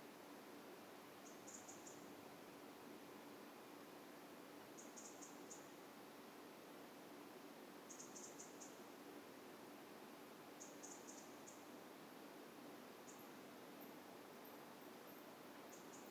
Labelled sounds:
European Robin (Erithacus rubecula)
- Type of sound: call